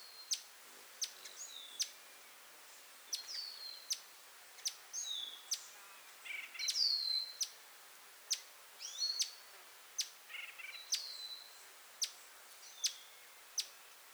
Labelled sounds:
Plain-capped Starthroat (Heliomaster constantii)
- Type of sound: call